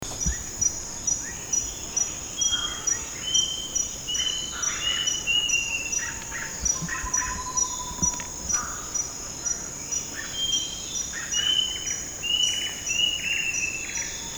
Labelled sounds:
Plaintive Cuckoo (Cacomantis merulinus)
- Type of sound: call, song
- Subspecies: threnodes
- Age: adult
- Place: Kinabatangan District (near Kinabatangan), Bahagian Sandakan, Sabah, Malaysia
- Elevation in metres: 20
- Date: 2022-05-25 07:00